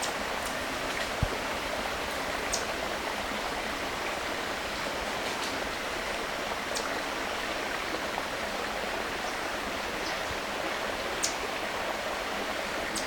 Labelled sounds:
Outcrop Sabrewing (Campylopterus calcirupicola)
- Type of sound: call